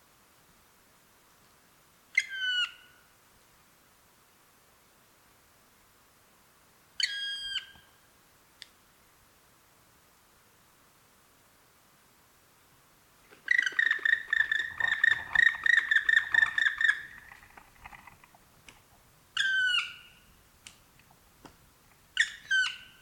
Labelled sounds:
Black Woodpecker (Dryocopus martius)